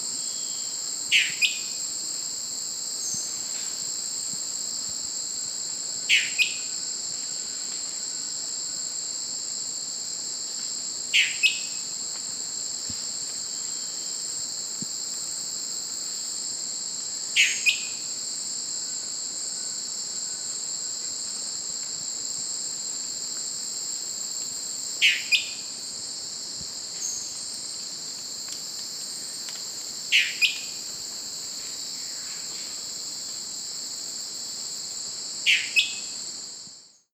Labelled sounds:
Dwarf Tyrant-Manakin (Tyranneutes stolzmanni)
- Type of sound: song
- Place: Reserva Natural Palmarí, Rio Javarí, AM, Brazil
- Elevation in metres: 80
- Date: 2018-08-17 08:30